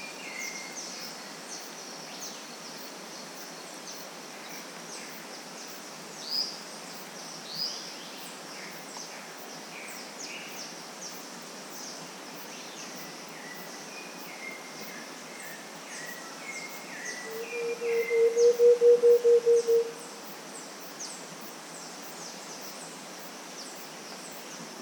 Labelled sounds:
Variegated Antpitta (Grallaria varia)
- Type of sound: song